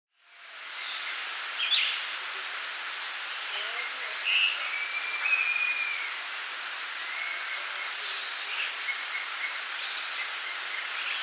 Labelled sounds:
Venezuelan Flycatcher (Myiarchus venezuelensis)
- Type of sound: call
- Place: Shurland James Hummingbird Nature Park, Eastern Tobago, Trinidad & Tobago
- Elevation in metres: 360
- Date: 2019-02-23 10:30
- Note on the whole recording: Response to playback from a pair in subcanopy of disturbed humid forest around gap. Wind